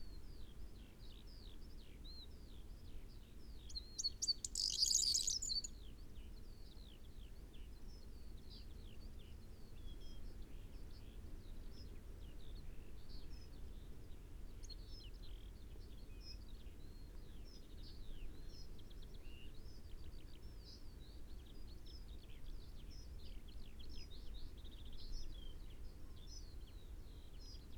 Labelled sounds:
Corn Bunting (Emberiza calandra)
- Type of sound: song